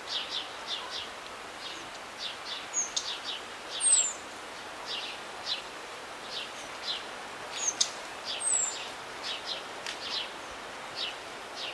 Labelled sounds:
Mediterranean Flycatcher (Muscicapa tyrrhenica)
- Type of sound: call